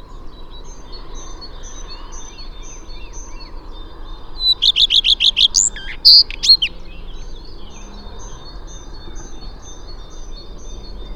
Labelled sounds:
Common Redstart (Phoenicurus phoenicurus)
- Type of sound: song